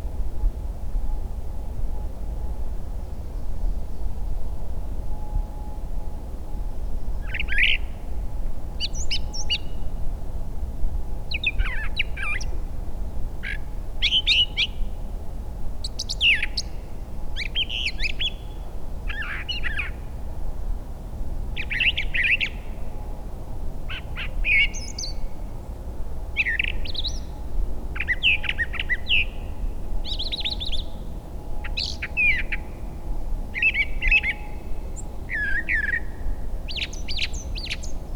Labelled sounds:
Brown Thrasher (Toxostoma rufum)
- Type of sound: song